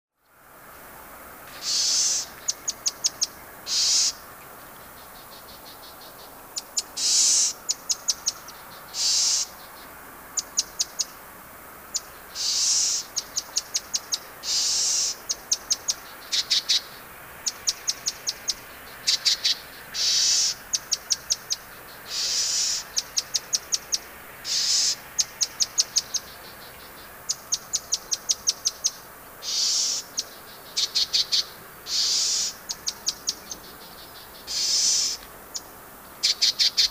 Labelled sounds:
Black-tailed Gnatcatcher (Polioptila melanura)
- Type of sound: song
- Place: Saguaro Lake, Maricopa County, Arizona, United States
- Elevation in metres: 460
- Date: 2018-01-13 07:28